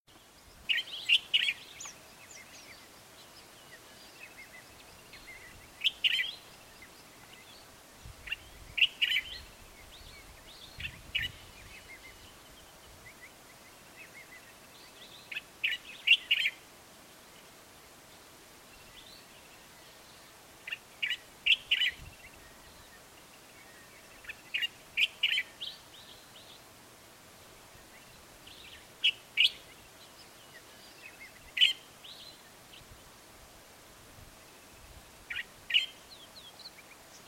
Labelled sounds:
Cape Bulbul (Pycnonotus capensis)
- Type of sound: song
- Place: Aberdeen Plain, Western District, Eastern Cape, South Africa
- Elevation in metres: 600
- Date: 2019-06-03 08:00
- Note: Bird seen singing from the top of a small tree in a wooded area of the southern Karoo in the early morning